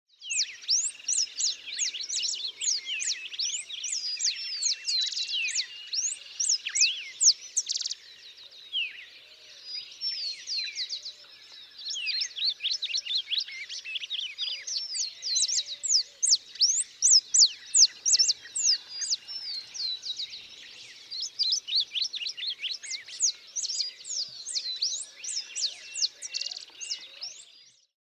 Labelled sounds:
Ringed Warbling Finch (Microspingus torquatus)
- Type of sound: song
- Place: North-east of La Para, Mar Chiquita, Córdoba, Argentina
- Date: 2013-10-29 06:00